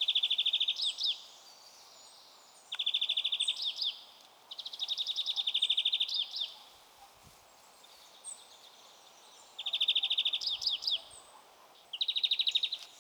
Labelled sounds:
European Greenfinch (Chloris chloris)